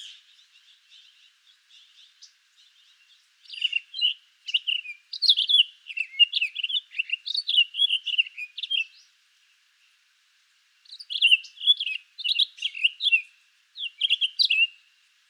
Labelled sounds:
Townsend's Solitaire (Myadestes townsendi)